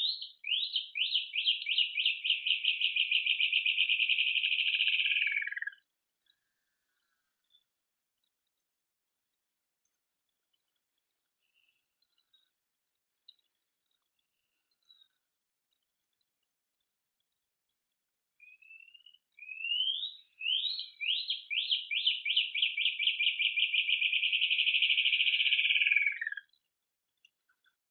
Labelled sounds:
Cinereous Antshrike (Thamnomanes caesius)
- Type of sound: song